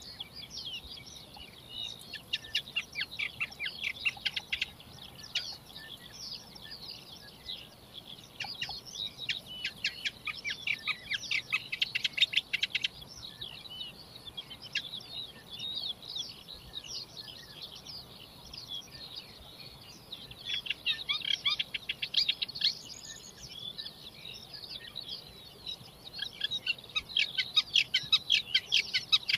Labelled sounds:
Eurasian Reed Warbler (Acrocephalus scirpaceus)
- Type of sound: song